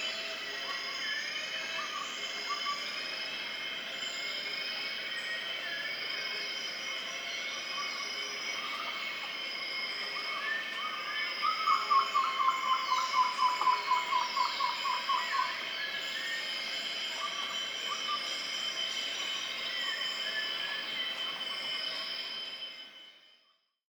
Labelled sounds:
Diard's Trogon (Harpactes diardii)
- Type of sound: song